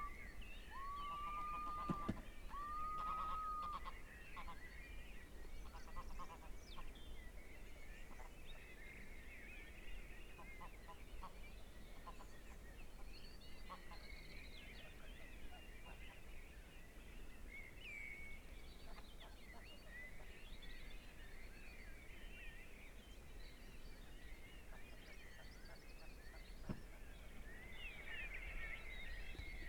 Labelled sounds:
Greylag Goose (Anser anser)
- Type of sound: call